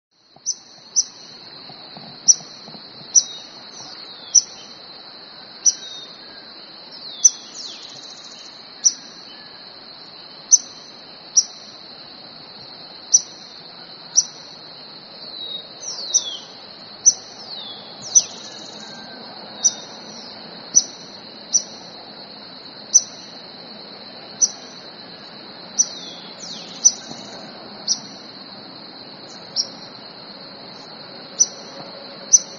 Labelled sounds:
Black Phoebe (Sayornis nigricans)
- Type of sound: song
- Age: adult
- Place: Finca El Cristal, Cajanuma, Loja, Ecuador
- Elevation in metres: 2000
- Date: 2017-05-17 08:30